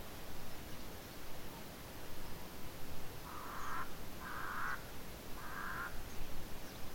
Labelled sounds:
Brown-necked Raven (Corvus ruficollis)
- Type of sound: call
- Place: Hassilabied, Errachidia Province, Drâa-Tafilalet, Morocco
- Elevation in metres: 750
- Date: 2022-04-22 09:00